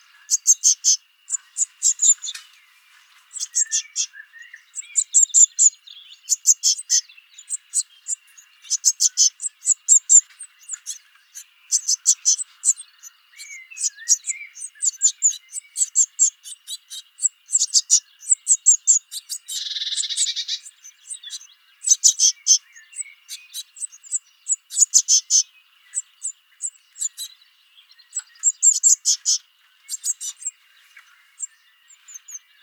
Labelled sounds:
Eurasian Blue Tit (Cyanistes caeruleus)
- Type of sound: begging call
- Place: Magliano in Toscana, Provincia di Grosseto, Toscana, Italy
- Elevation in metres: 130
- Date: 2017-06-01 19:00